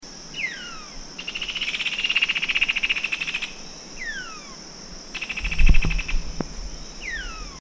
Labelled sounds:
Fasciated Antshrike (Cymbilaimus lineatus)
- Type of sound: call
- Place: Ramal Seringal Cachoeira, Xapuri, Acre, Brazil
- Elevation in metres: 260
- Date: 2013-06-24 06:30